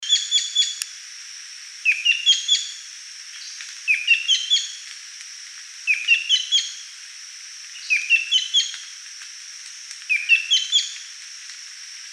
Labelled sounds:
Winchell's Kingfisher (Todiramphus winchelli)
- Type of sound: song
- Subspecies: nigrorum
- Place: Trail to plateau, Samar National Park HQ, Eastern Visayas, Philippines
- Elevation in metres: 260
- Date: 2020-02-23 11:12